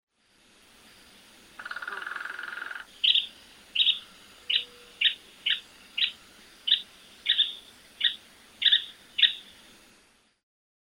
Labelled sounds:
Yellow-fronted Woodpecker (Melanerpes flavifrons)
- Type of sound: call
- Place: Yacutinga Lodge, Andresito, Misiones, Argentina
- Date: 2003-03-19